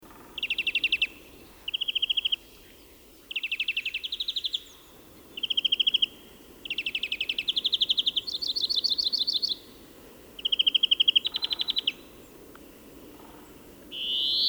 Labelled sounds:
European Greenfinch (Chloris chloris)
- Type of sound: song
- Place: Stange, Innlandet, Norway
- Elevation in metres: 150
- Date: 2021-03-25 14:26